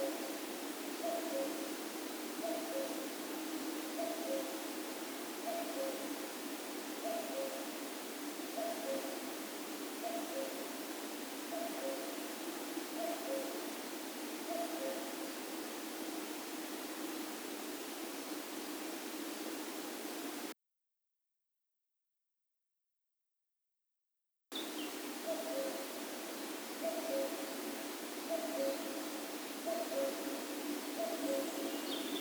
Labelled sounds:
Common Cuckoo (Cuculus canorus)
- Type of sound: song